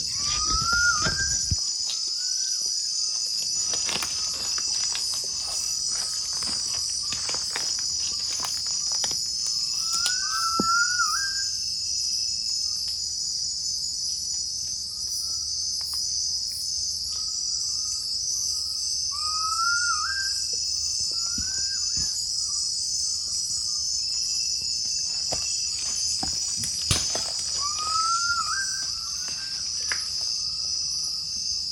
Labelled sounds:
Gould's Frogmouth (Batrachostomus stellatus)
- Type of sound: song
- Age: adult
- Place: Kinabatangan District (near Kinabatangan), Bahagian Sandakan, Sabah, Malaysia
- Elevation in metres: 20
- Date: 2023-11-12 21:40